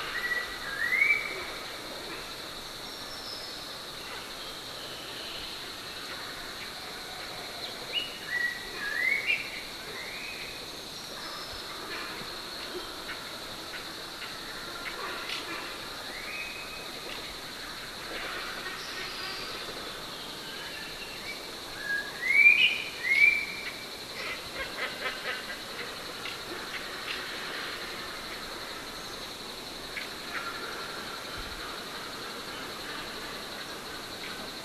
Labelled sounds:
Tanzanian Illadopsis (Illadopsis distans)